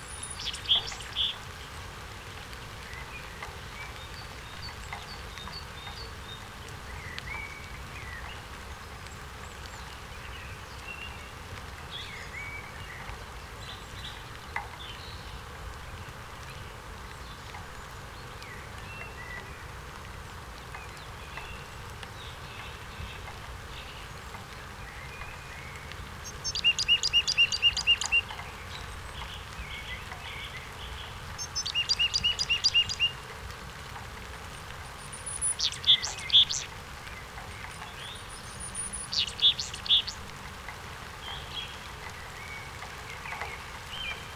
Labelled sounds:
Willow Tit (Poecile montanus)
- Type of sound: alarm call